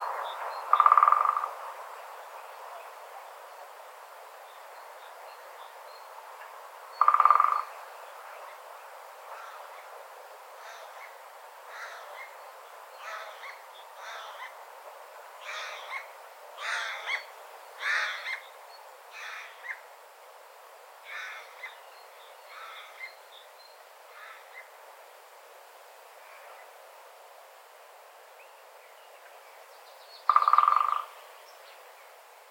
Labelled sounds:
Eurasian Jay (Garrulus glandarius)
- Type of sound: flight call
- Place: Neuburg-Schrobenhausen (near Neuburg), Oberbayern, Bayern, Germany
- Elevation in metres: 380
- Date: 2015-03-22 08:30
- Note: at rim of mixed forest in an 'snag-tree area'-- sound was trapped! ..."Vielen Dank an Maximilian R.!! -der meinen recorder Vorort Brachte" --- 'spring'-flight call